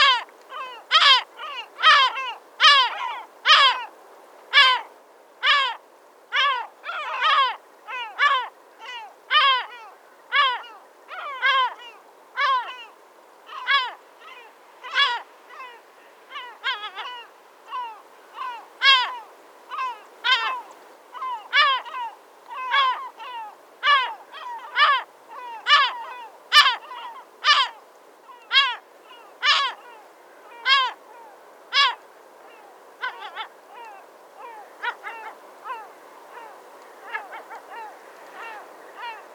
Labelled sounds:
Yellow-legged Gull (Larus michahellis)
- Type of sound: flight call